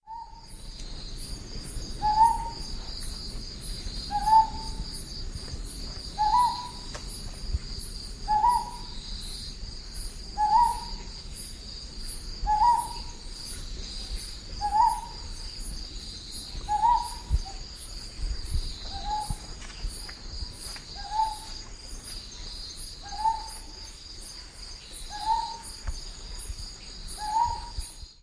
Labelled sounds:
Ryukyu Scops Owl (Otus elegans)
- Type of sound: song
- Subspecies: elegans
- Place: Kunigami, Okinawa Prefecture, Japan
- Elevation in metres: 150
- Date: 2014-08-26 09:30